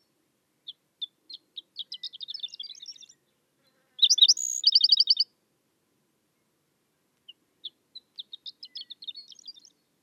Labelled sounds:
Black-throated Sparrow (Amphispiza bilineata)
- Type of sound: song